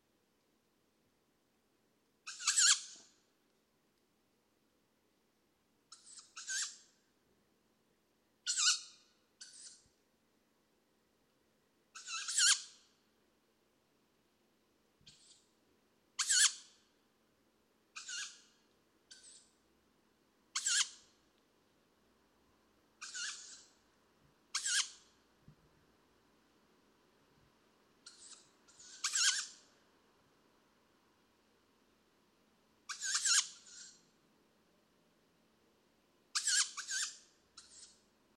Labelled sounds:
Tawny Owl (Strix aluco)
- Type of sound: begging call